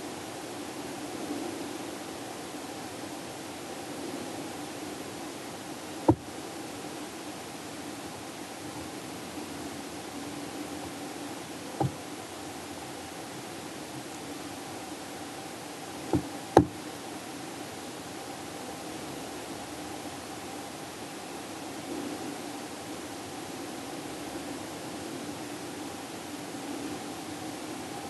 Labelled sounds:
Black Woodpecker (Dryocopus martius)
- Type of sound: drumming